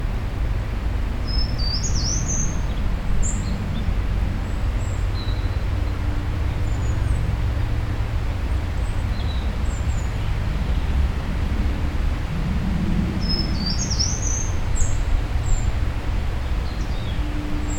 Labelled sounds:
Short-toed Treecreeper (Certhia brachydactyla)
- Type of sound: song
- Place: Vorselaar, Antwerpen, Vlaanderen, Belgium
- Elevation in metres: 10
- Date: 2016-09-25 12:30